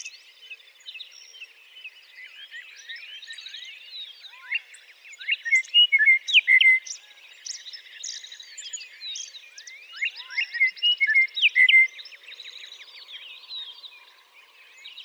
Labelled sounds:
Scott's Oriole (Icterus parisorum)
- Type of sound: dawn song